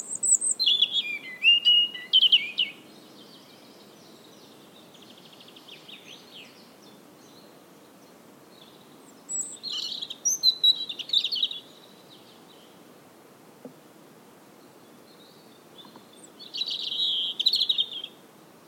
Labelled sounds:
European Robin (Erithacus rubecula)
- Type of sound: song